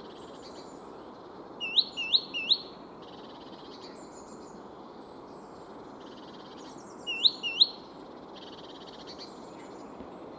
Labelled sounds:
Great Tit (Parus major)